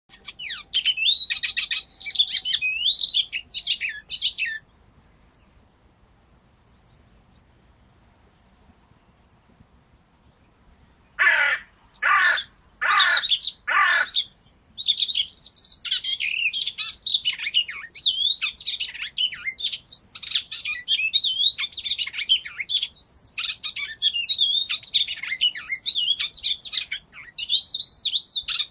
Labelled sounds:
Icterine Warbler (Hippolais icterina)
- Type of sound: song
- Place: Brandenburg (near Storkow (Mark)), Brandenburg, Germany
- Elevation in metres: 30
- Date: 2017-07-06 09:35